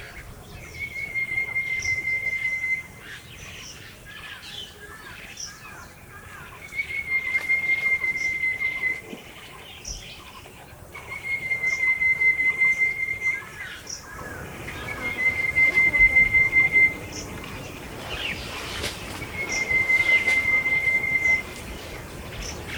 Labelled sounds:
Common Iora (Aegithina tiphia)